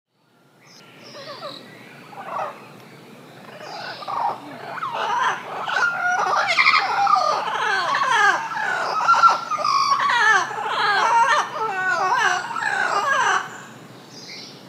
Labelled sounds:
Yellow-naped Amazon (Amazona auropalliata)
- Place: Santa Rosa National Park, Costa Rica
- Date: 2006-05-01